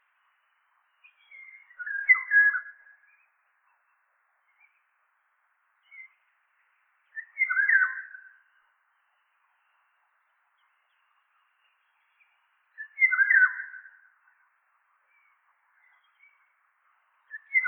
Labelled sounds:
Eurasian Golden Oriole (Oriolus oriolus)
- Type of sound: song